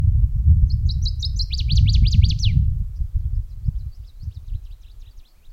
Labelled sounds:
Northern Waterthrush (Parkesia noveboracensis)
- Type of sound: song
- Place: Nome, Nome, Alaska, United States
- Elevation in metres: 20
- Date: 2018-05-26 09:00